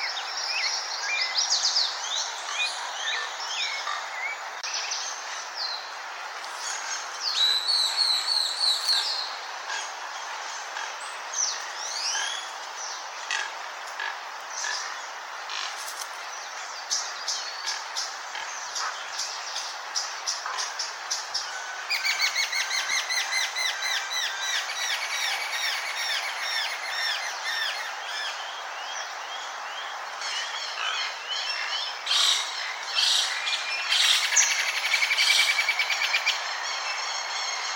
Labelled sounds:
Straight-billed Woodcreeper (Dendroplex picus)